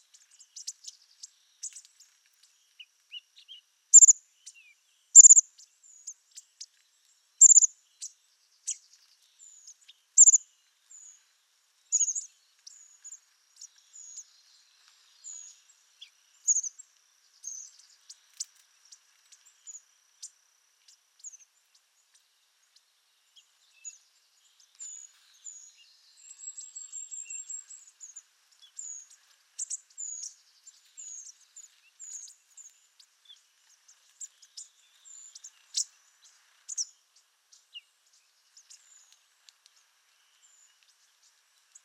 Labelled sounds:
American Bushtit (Psaltriparus minimus)
- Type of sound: call